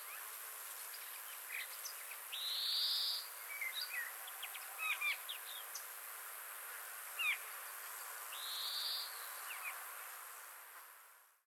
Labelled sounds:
European Greenfinch (Chloris chloris)
- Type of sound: call